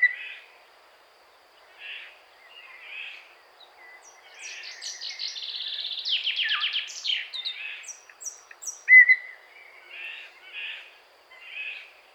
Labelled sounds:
Thrush Nightingale (Luscinia luscinia)
- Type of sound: song